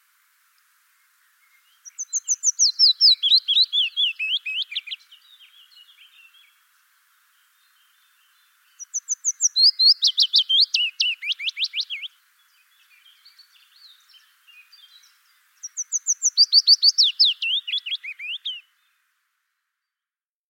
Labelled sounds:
Willow Warbler (Phylloscopus trochilus)
- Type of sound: song